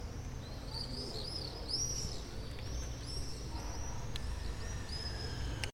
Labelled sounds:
Common Swift (Apus apus)
- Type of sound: call
- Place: Tarragonès (near Tarragona), Tarragona, Catalunya, Spain
- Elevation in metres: 0
- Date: 2020-06-29 09:30